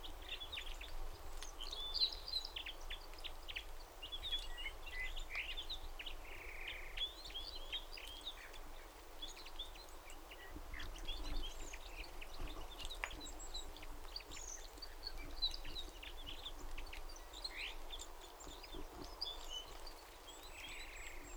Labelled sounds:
Red Crossbill (Loxia curvirostra)